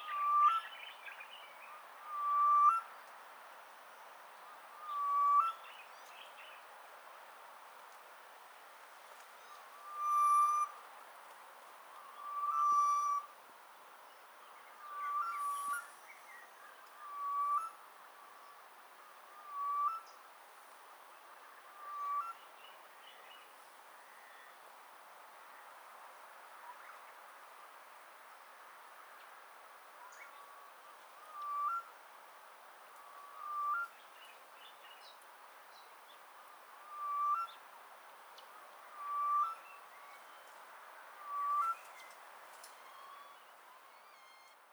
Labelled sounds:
Grey-headed Bushshrike (Malaconotus blanchoti)
- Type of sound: song